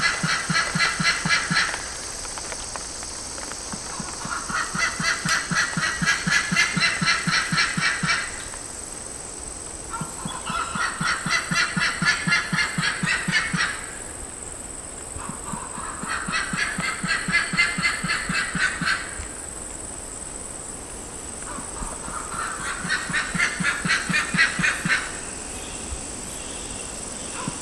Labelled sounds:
Invisible Rail (Habroptila wallacii)
- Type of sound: song